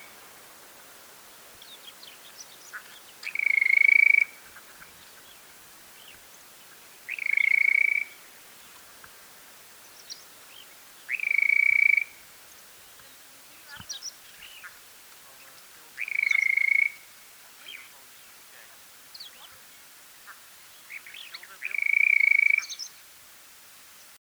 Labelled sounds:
Brubru (Nilaus afer)
- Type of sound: song